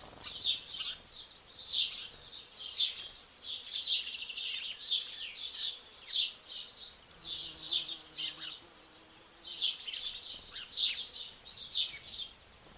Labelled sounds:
House Sparrow (Passer domesticus)